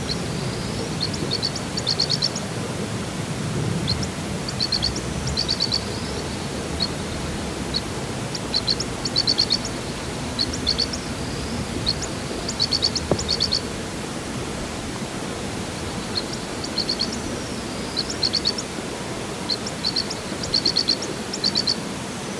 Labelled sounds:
Scale-throated Earthcreeper (Upucerthia dumetaria)
- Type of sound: dawnsong